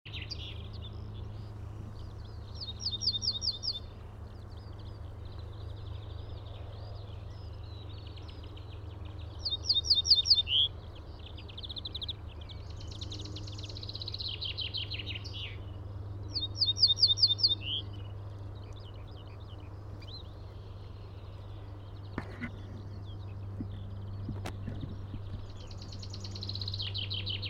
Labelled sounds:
Ortolan Bunting (Emberiza hortulana)
- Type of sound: song
- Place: Uppsala, Uppsala län, Sweden
- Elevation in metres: 20
- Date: 2016-05-09 09:00